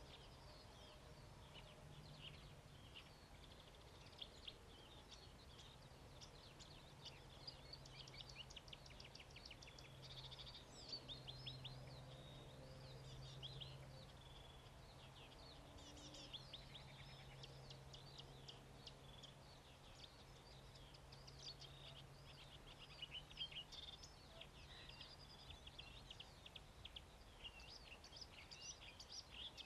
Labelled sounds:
Marsh Warbler (Acrocephalus palustris)
- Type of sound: song